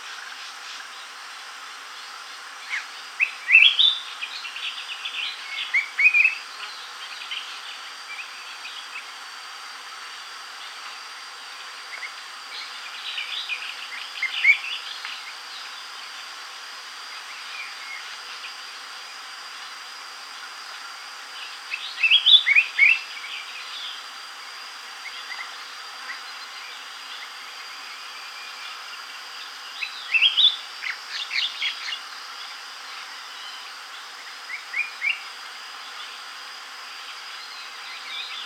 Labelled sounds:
Black-crested Bulbul (Rubigula flaviventris)
- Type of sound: song